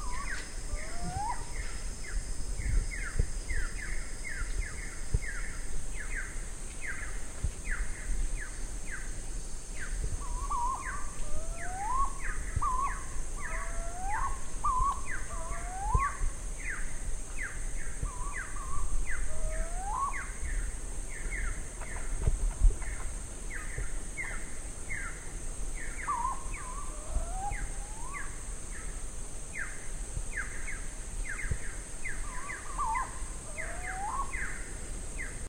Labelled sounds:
Purple-throated Fruitcrow (Querula purpurata)
- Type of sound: song